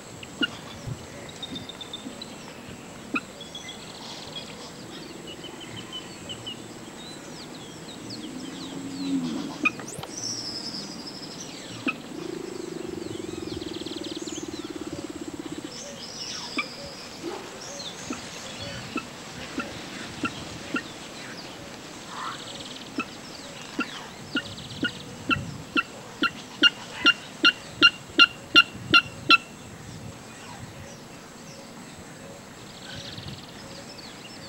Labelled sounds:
Paint-billed Crake (Neocrex erythrops)
- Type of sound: song